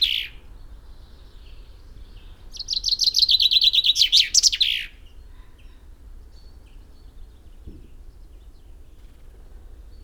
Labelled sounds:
Common Chaffinch (Fringilla coelebs)
- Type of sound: song
- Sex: male
- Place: Ryedale District (near West Lutton), North Yorkshire, England, United Kingdom
- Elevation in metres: 100
- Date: 2015-03-05 07:32